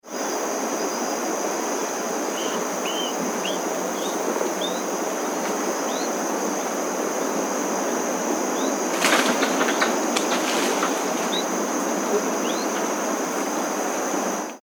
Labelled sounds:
Sickle-winged Guan (Chamaepetes goudotii)
- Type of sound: alarm call, flight call
- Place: Reserva Las Tangaras, Mindo, Pichincha, Ecuador
- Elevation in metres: 1400
- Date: 2013-12-10 15:37
- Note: Two individuals present. Habitat: primary forest